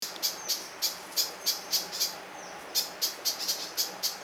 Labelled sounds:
Little Spiderhunter (Arachnothera longirostra)
- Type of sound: call
- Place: Aralam WLS, Kannur, Kerala, India
- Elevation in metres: 70
- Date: 2014-01-11 14:42